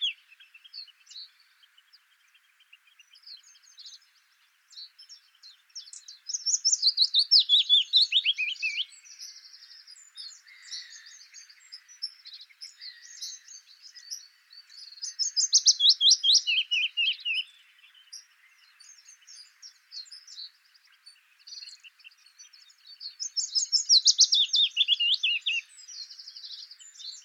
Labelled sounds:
Willow Warbler (Phylloscopus trochilus)
- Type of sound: song